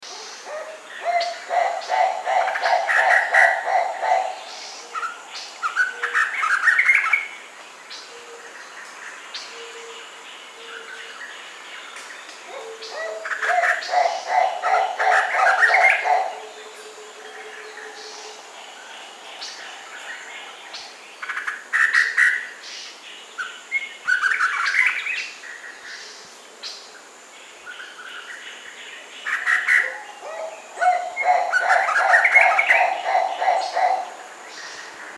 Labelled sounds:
Livingstone's Turaco (Tauraco livingstonii)
- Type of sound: song
- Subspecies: livingstonii
- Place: Tea Estate NW of Thyolo, Southern Region, Malawi
- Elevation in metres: 1100
- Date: 2015-12-09 14:00